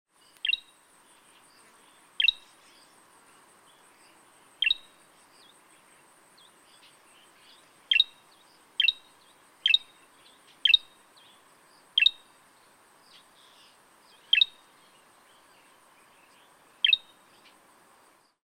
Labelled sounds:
Singing Cisticola (Cisticola cantans)
- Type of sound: song
- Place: Tujering, Gambia
- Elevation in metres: 20
- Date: 2018-06-19 17:30